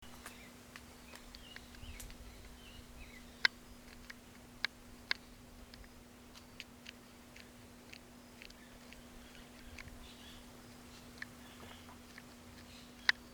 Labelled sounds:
Red-billed Streamertail (Trochilus polytmus)
- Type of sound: call
- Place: Green Castle Estate House, Robins Bay, Saint Mary Parish, Jamaica
- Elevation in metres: 120
- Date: 2015-01-18 07:00
- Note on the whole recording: Sounds were from two male Red-billed Streamertails